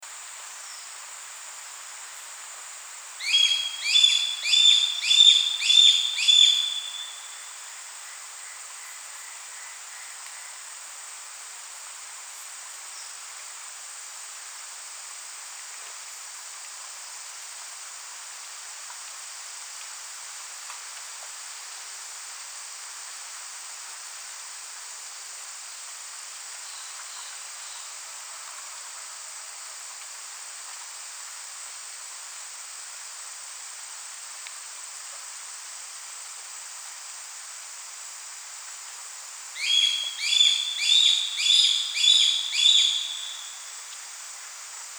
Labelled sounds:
Variable Goshawk (Accipiter hiogaster)
- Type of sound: call
- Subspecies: griseogularis
- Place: north of Weda Resort, Central Halmahera, North Maluku (approx location), Indonesia
- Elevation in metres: 120
- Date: 2017-08-16 15:48
- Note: Same bird as XC413610